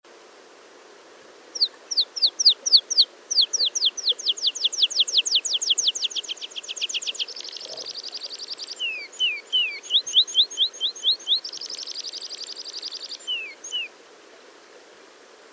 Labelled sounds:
Meadow Pipit (Anthus pratensis)
- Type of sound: song
- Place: Lierne, Trøndelag, Norway
- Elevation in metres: 650
- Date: 2020-06-09 14:20